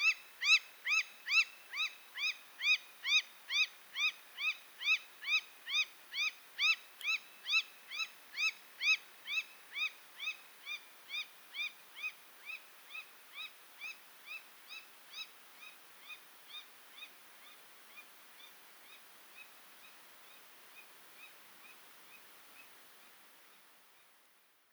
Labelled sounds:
African Wattled Lapwing (Vanellus senegallus)
- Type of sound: call